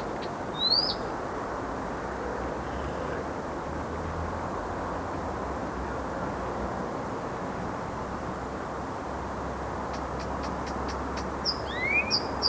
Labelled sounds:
Blyth's Reed Warbler (Acrocephalus dumetorum)
- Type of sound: song